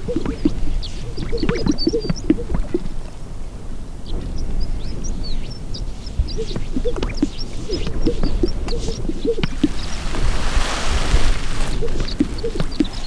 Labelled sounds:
Sage Grouse (Centrocercus urophasianus)
- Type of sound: song